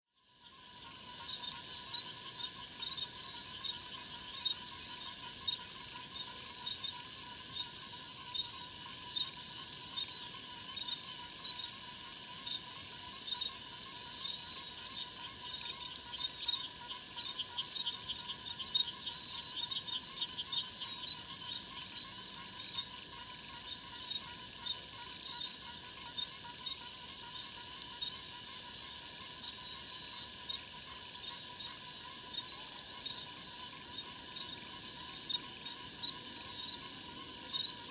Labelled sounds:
Desert Froglet (Crinia deserticola)
- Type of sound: advertisement call
- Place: Karumba, Carpentaria Shire, Queensland, Australia
- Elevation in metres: 0
- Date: 2022-02-04 20:30